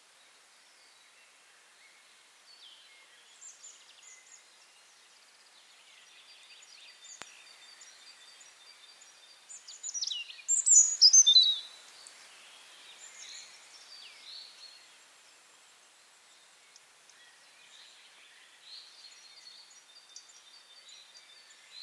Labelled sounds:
European Robin (Erithacus rubecula)
- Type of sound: song